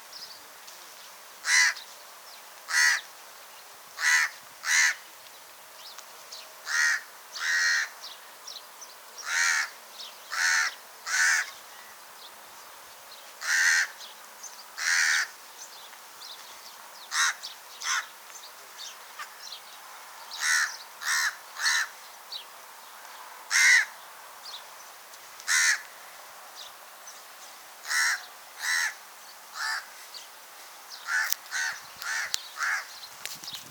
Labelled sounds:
House Crow (Corvus splendens)
- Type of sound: call
- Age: adult
- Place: Eilat Ornithological Park (near Eilat), Be'er Sheva, South District, Israel
- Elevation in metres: 10
- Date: 2023-01-17 08:00